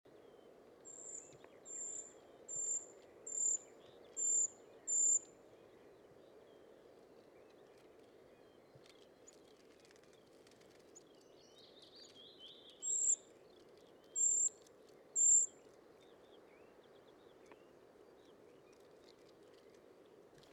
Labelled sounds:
Eurasian Treecreeper (Certhia familiaris)
- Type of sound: call
- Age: adult
- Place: Great Britain, Highland Council, Scotland, United Kingdom
- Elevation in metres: 40
- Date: 2020-07-07 05:36